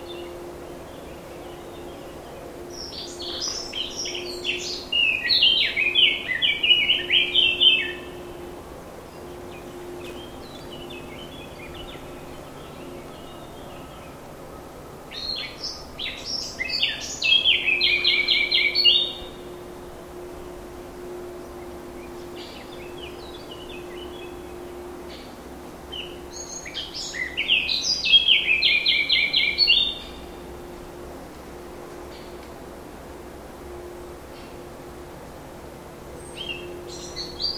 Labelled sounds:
Eurasian Blackcap (Sylvia atricapilla)
- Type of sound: song